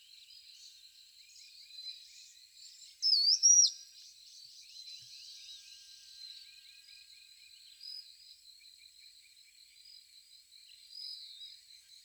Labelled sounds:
Greenish Elaenia (Myiopagis viridicata)
- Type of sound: song